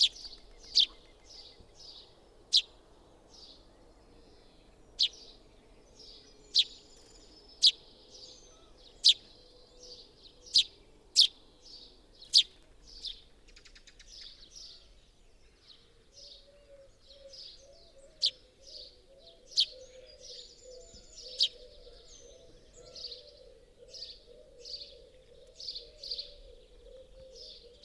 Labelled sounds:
Eurasian Tree Sparrow (Passer montanus)
- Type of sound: call
- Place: Ryedale District (near Helperthorpe), North Yorkshire, England, United Kingdom
- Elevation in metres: 80
- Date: 2015-06-15 05:24